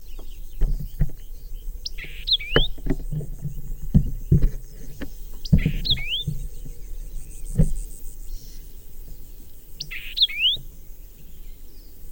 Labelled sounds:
White-eyed Vireo (Vireo griseus)
- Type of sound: song
- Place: General Bravo, Nuevo León, Mexico
- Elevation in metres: 260
- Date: 2017-07-17 10:30